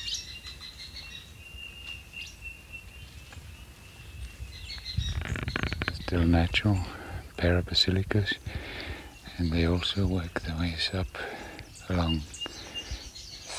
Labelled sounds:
Santa Marta Warbler (Myiothlypis basilica)